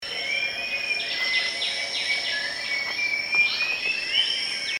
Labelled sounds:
Rufous-crowned Babbler (Malacopteron magnum)
- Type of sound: song
- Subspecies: saba
- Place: Sabah: Sepilok, Borneo, Malaysia
- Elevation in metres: 30
- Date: 1996-07-24